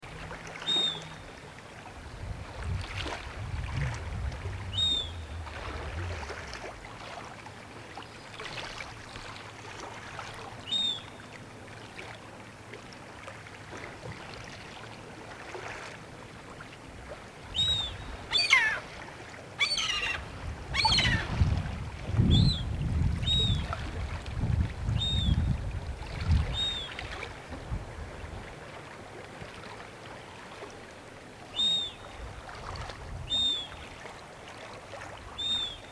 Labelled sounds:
Silver Gull (Chroicocephalus novaehollandiae)
- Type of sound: call
- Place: Freycinet National Park (near Freycinet), Glamorgan-Spring Bay Council, Tasmania, Australia
- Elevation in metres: 10
- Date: 2022-04-13 14:45
- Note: An immature bird calling from a jetty. Towards the end an adult bird also calls